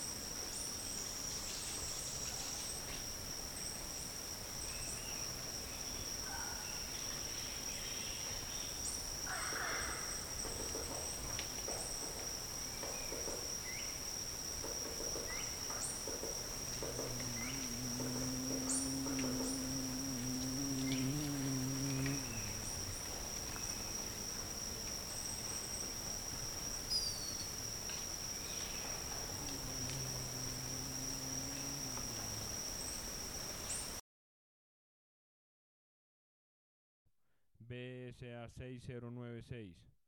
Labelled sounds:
White-chested Puffbird (Malacoptila fusca)